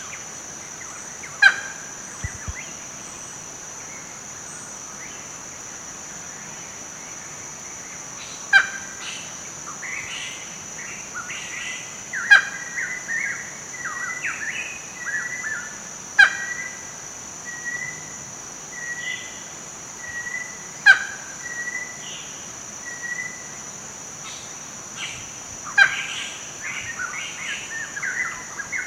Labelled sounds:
Papuan Eagle (Harpyopsis novaeguineae)
- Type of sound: call